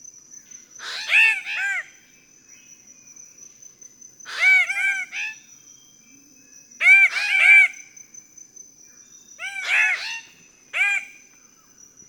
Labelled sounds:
Red Bird-of-paradise (Paradisaea rubra)
- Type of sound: song